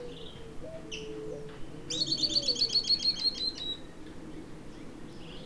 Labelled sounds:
Southern Beardless Tyrannulet (Camptostoma obsoletum)
- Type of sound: song
- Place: Victoria, Entre Ríos, Argentina
- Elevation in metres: 10
- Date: 2022-10-16 10:39
- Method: in the hand
- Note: Vocalizando en un monte de Salix humboltiana y Tessaria integrifolia (mayormente). Singing in a forest of Salix humboltiana and Tessaria integrifolia (mostly)